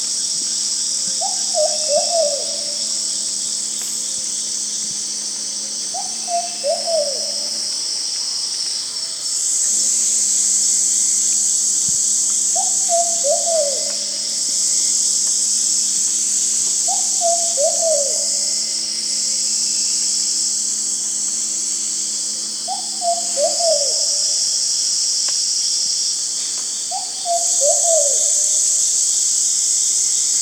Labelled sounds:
Plumbeous Pigeon (Patagioenas plumbea)
- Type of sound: song
- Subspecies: bogotensis
- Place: Sani Lodge, Sucumbíos, Ecuador
- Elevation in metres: 240
- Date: 2019-06-02 16:30